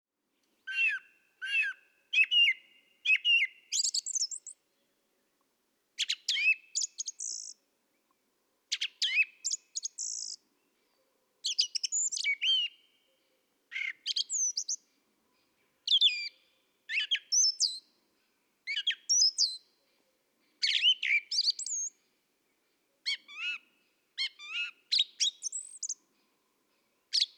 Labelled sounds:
Song Thrush (Turdus philomelos)
- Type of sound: song
- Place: Spethult, Fagersanna Västergötland, Sweden
- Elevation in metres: 120
- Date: 2017-03-25 18:02